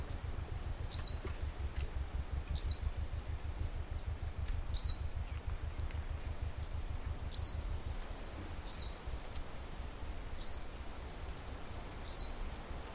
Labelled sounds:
Greenish Warbler (Phylloscopus trochiloides)
- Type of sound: call
- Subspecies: viridanus
- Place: ICRISAT, Telangana, India
- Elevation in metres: 550
- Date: 2018-10-28 15:00